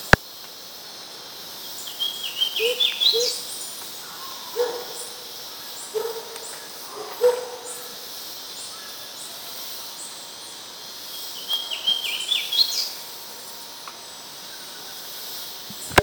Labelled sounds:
Blue-capped Motmot (Momotus coeruliceps)
- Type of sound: song
- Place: Parque Ecologico El Haya, Xalapa, Veracruz, Mexico
- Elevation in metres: 1400
- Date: 2016-07-10 09:00